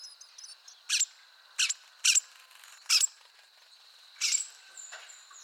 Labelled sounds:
White-throated Towhee (Melozone albicollis)
- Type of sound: flight call
- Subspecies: albicollis
- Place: Totontepec Villa de Morelos, Totontepec Villa de Morelos, Oaxaca, Mexico
- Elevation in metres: 1800
- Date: 2022-09-05 06:50